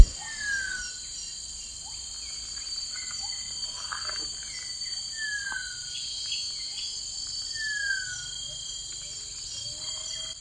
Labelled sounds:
Rufous-tailed Shama (Copsychus pyrropygus)
- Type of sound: call
- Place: Johor, Panti Forest Reserve, Bunker Trail, cKm5, Malaysia
- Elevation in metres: 50
- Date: 2018-06-18 08:30
- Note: Recorded using iPhone 6 and noise reduction & amplification applied using Audacity